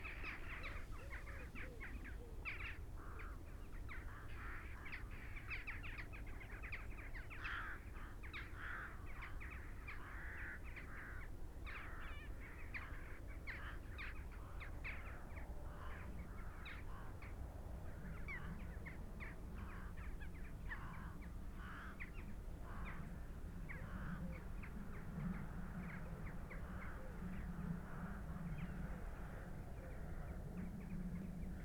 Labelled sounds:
Western Jackdaw (Coloeus monedula)
- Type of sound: call, flight call
- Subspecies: spermologus
- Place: Ryedale District (near Helperthorpe), North Yorkshire, England, United Kingdom
- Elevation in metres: 80
- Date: 2010-01-04 08:25
- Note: Jackdaw call ... not filtered ... parabolic ... background noise ... corvid flock